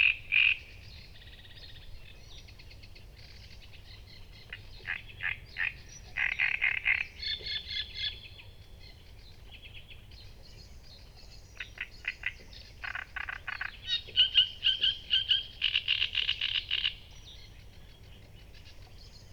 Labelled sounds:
Great Reed Warbler (Acrocephalus arundinaceus)
- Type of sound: song